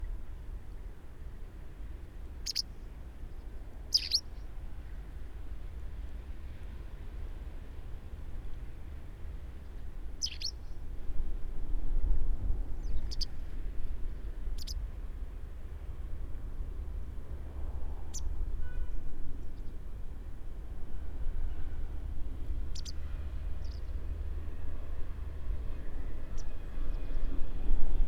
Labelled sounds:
White Wagtail (Motacilla alba)
- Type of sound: call
- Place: Amble, Northumberland, England, United Kingdom
- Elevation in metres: 0
- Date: 2016-11-14 07:48